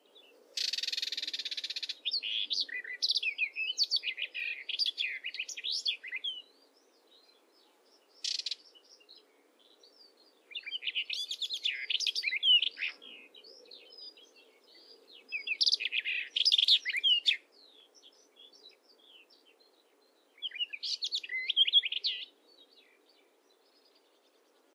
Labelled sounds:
Barred Warbler (Curruca nisoria)
- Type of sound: call, song
- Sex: male
- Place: Landkreis Dahme-Spreewald (near Heidesee), Brandenburg, Germany
- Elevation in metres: 40
- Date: 2022-05-09 12:38